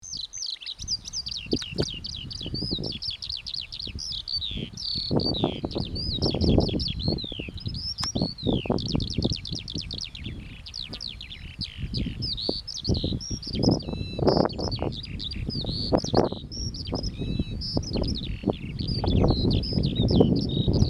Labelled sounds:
Eurasian Skylark (Alauda arvensis)
- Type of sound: flight call, song
- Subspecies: arvensis
- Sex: male
- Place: Toky, Pidvolochys'kyi district, Ternopil's'ka oblast, Ukraine
- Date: 2018-06-21 18:29